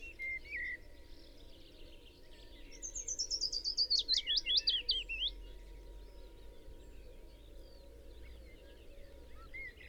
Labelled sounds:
Willow Warbler (Phylloscopus trochilus)
- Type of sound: song
- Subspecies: trochilus
- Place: Ryedale District, (near Helperthorpe), North Yorkshire, England, United Kingdom
- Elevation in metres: 80
- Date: 2019-06-02 06:08